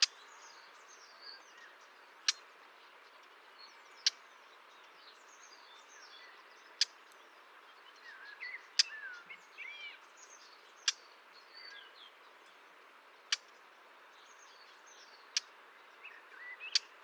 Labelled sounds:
Blyth's Reed Warbler (Acrocephalus dumetorum)
- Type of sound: call